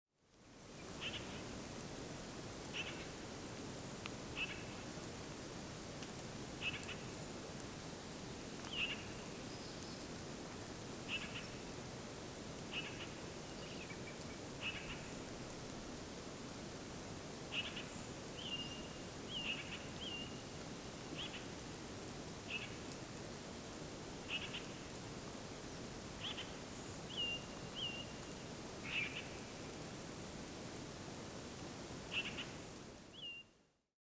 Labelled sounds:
White-winged Grosbeak (Mycerobas carnipes)
- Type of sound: call
- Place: Khakestar, Razavi Khorasan Province, Iran
- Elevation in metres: 2000
- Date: 2022-05-02 15:15